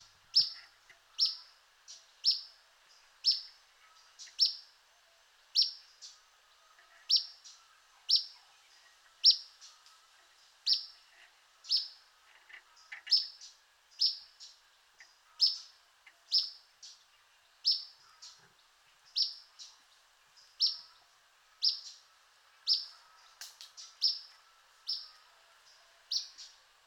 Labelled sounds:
Yellow-bellied Flycatcher (Empidonax flaviventris)
- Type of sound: call
- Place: Minatitlán, Veracruz, Mexico
- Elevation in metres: 10
- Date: 2021-01-20 11:30